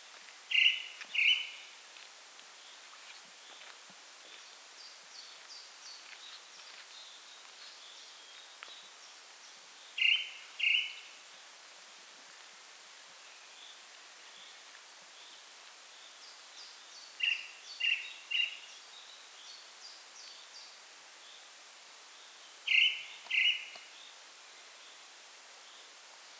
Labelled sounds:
Ring Ouzel (Turdus torquatus)
- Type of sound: call